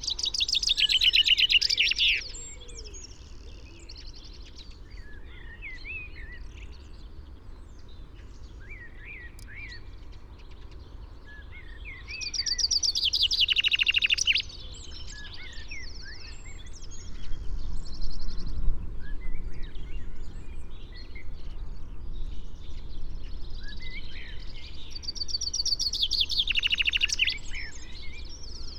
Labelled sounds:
Common Chaffinch (Fringilla coelebs)
- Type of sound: song